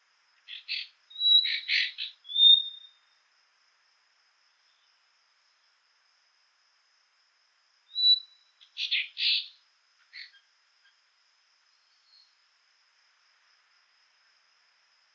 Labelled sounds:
White-crowned Robin-Chat (Cossypha albicapillus)
- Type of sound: song